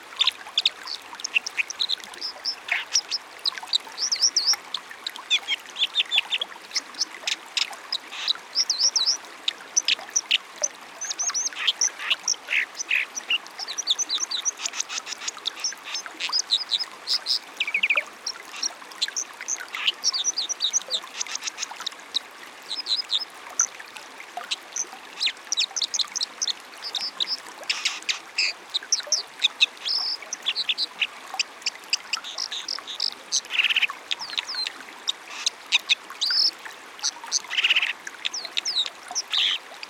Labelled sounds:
White-throated Dipper (Cinclus cinclus)
- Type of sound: song